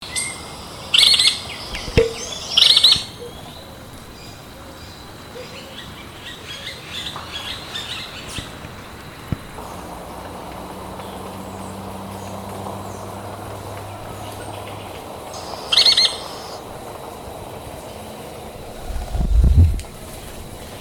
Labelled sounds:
Yellow-fronted Woodpecker (Melanerpes flavifrons)
- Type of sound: alarm call, song
- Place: Alta Floresta Eventos - Av. Samambaia Campus UFGO., Brazil
- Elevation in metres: 800
- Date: 2019-06-19 09:30